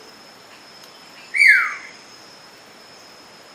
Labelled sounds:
Buff-throated Woodcreeper (Xiphorhynchus guttatus)
- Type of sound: call
- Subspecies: guttatoides
- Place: Taquaral de Goiás, Taquaral de Goiás, Goiás, Brazil
- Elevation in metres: 750
- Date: 2022-04-14 8:39